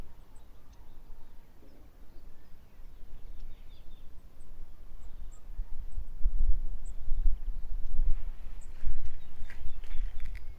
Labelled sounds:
Long-tailed Tit (Aegithalos caudatus)
- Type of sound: call
- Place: Altmarkkreis Salzwedel (near Klötze), Sachsen-Anhalt, Germany
- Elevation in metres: 60
- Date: 2021-04-12 18:25
- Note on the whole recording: faint calls, very silent